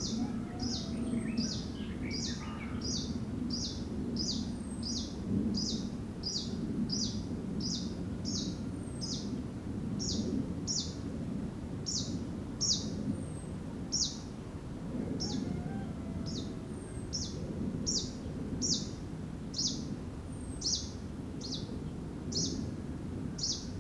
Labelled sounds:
Greenish Warbler (Phylloscopus trochiloides)
- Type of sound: call